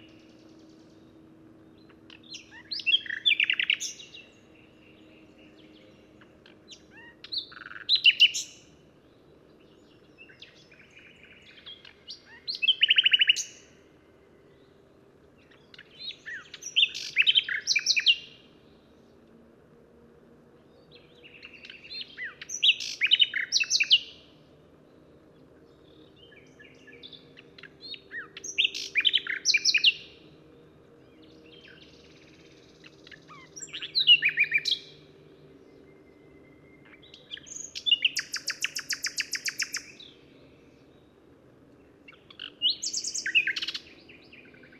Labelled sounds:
Common Nightingale (Luscinia megarhynchos)
- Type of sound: song